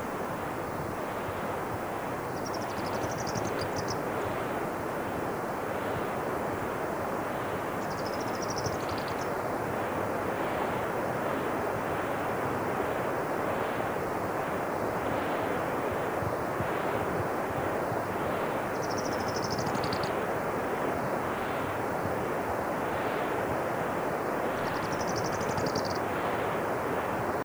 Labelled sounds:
Pale-tailed Canastero (Asthenes huancavelicae)
- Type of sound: song